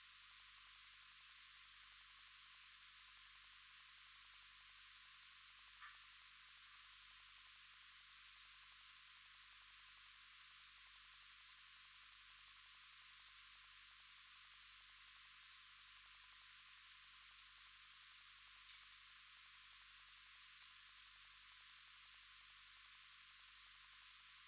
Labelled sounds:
Uromenus maroccanus
- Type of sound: calling song